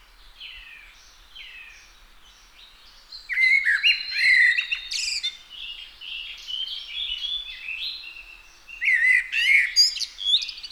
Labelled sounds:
Common Blackbird (Turdus merula)
- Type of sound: song